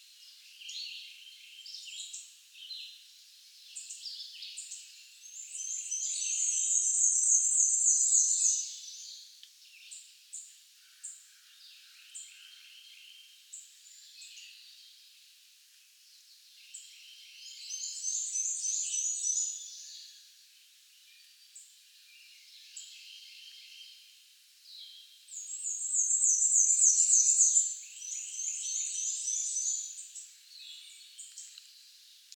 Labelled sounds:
Black-and-white Warbler (Mniotilta varia)
- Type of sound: song